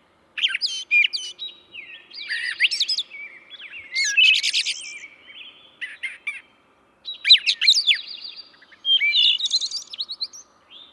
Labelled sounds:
Brown Thrasher (Toxostoma rufum)